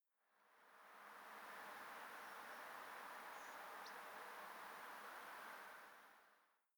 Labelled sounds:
European Pied Flycatcher (Ficedula hypoleuca)
- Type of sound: nocturnal flight call
- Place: Poznań, Poznań, wielkopolskie, Poland
- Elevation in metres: 90
- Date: 2019-10-06 01:30
- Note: Zzz-wit call recorded by night. High Pass Filter (12dB/2000Hz)